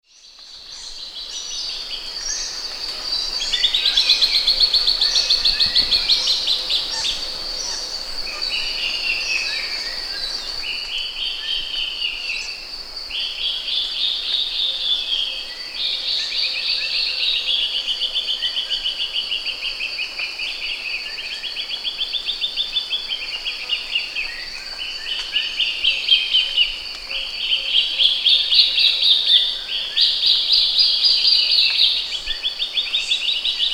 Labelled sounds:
Philippine Hawk-Cuckoo (Hierococcyx pectoralis)
- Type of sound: song
- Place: Hamut, Baliuag, Sierra Madre Mountains, Luzon, Philippines
- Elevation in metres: 1200